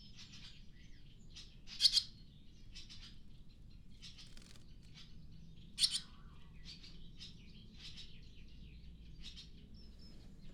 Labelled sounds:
Barn Swallow (Hirundo rustica)